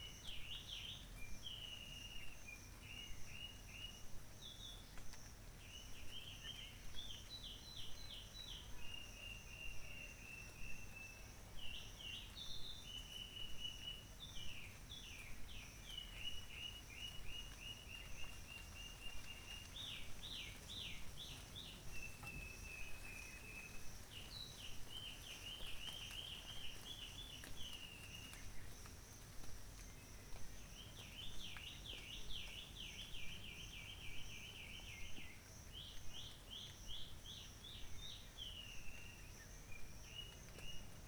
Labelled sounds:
Bearded Scrub Robin (Cercotrichas quadrivirgata)
- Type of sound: song